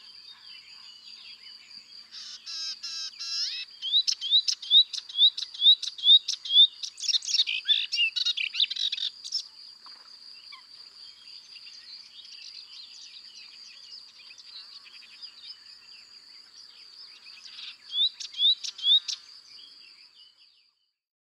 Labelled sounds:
Melodious Warbler (Hippolais polyglotta)
- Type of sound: song